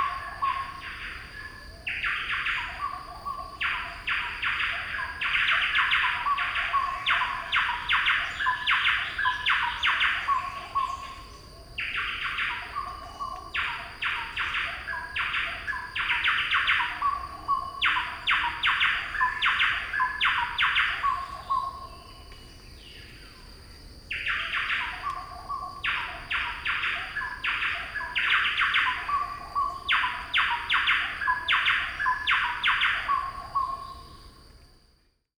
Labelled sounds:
Chowchilla (Orthonyx spaldingii)
- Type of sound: song